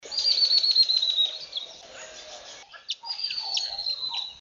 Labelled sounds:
Spectacled Weaver (Ploceus ocularis)
- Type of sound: call
- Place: South Luangwa National Park Home, Zambia
- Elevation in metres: 510
- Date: 2005-05-01 07:00